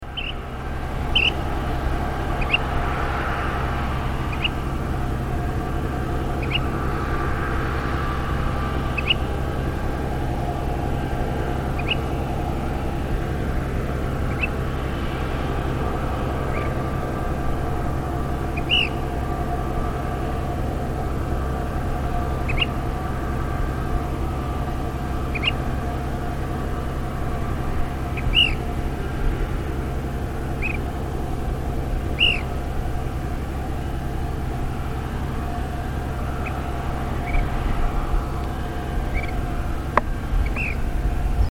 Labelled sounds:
Ash-throated Flycatcher (Myiarchus cinerascens)
- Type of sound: call, song
- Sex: male
- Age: adult
- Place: Tucson, Pima County, Arizona, United States
- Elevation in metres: 700
- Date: 2020-04-26 09:30
- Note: Floodplain studded with short mesquite trees about 10', much grassy weedy understory. Bird seemed to be calling or singing for a mate on territory. There is the background sound of a noisy pump house because it is next to a large water treatment infiltration basin